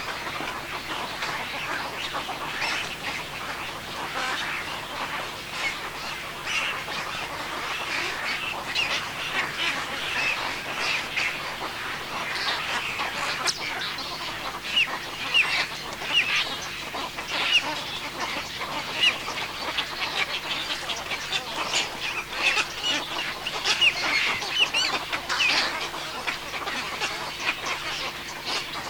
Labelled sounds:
Western Cattle Egret (Bubulcus ibis)
- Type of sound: call